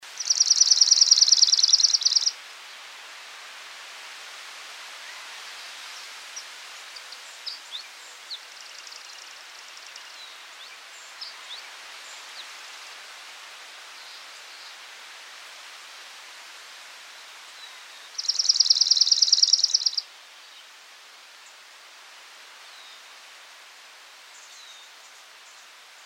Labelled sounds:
Swamp Sparrow (Melospiza georgiana)
- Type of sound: song
- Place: Rodeo, Hidalgo County, New Mexico, United States
- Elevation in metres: 1200
- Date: 2012-06-10 07:28
- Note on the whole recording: highly unusual oversummering bird a long way from breeding range; delayed response to playback